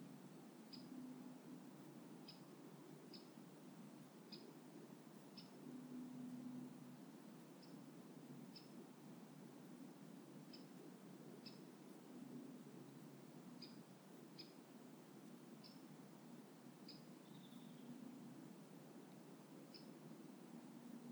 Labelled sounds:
Great Spotted Woodpecker (Dendrocopos major)
- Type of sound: alarm call